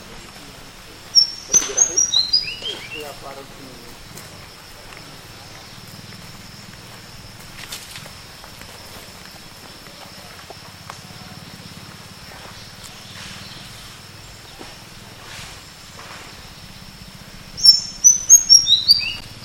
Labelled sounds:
Arafura Fantail (Rhipidura dryas)
- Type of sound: song
- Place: Tanahjampea island, Indonesia
- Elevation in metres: 90
- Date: 2014-10-06 08:30